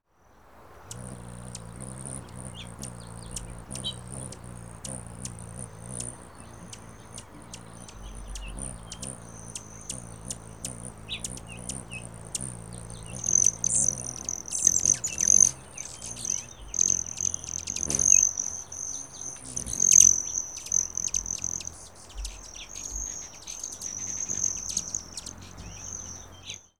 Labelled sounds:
Rufous Hummingbird (Selasphorus rufus)
- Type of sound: call, flight call
- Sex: male
- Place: Lyons, Boulder County, Colorado, United States
- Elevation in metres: 1700
- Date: 2016-07-04 06:47
- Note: Rufous Hummingbird, during migration, flying in to feed at hummingbird feeder. Then two different male Broad-tailed Hummingbirds tried to feed. The second half of the recording is the interaction between the Rufous tail flashing and defending the feeder from the two male BTHB